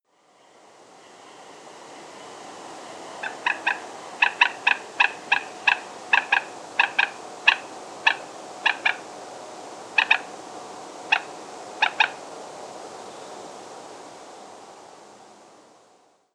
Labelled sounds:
Common Moorhen (Gallinula chloropus)
- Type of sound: flight call, nocturnal flight call
- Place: Arnhem, Arnhem, Gelderland, Netherlands
- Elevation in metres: 10
- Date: 2019-03-27 04:16